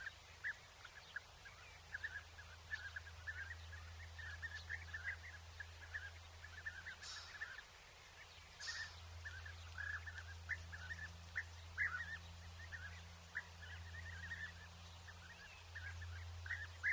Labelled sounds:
European Bee-eater (Merops apiaster)